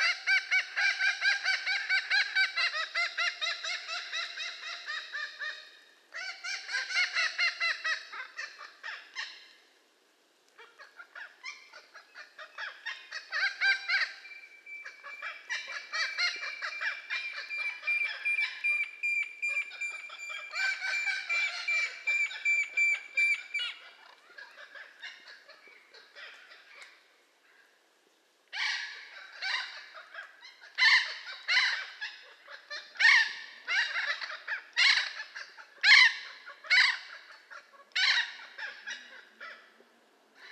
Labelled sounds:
Thick-billed Parrot (Rhynchopsitta pachyrhyncha)
- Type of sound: call